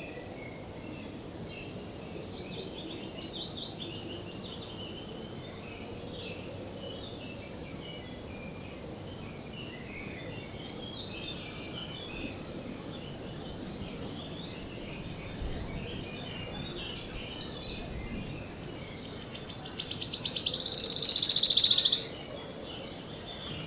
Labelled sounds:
Wood Warbler (Phylloscopus sibilatrix)